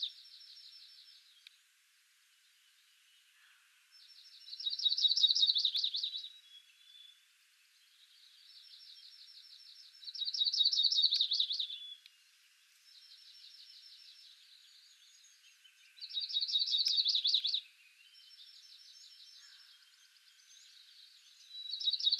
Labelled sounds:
Audubon's Warbler (Setophaga auduboni)
- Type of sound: song